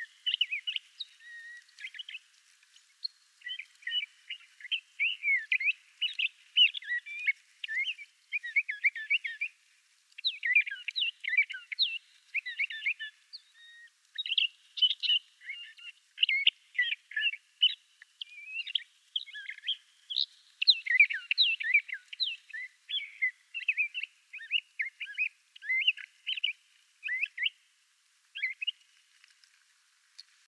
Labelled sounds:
LeConte's Thrasher (Toxostoma lecontei)
- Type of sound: song